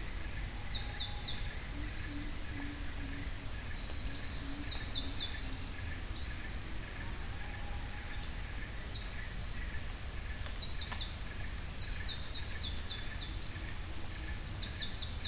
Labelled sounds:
Ruby-cheeked Sunbird (Chalcoparia singalensis)